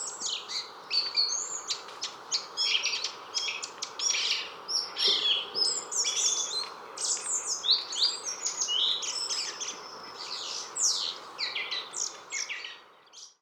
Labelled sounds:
Song Thrush (Turdus philomelos)
- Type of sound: song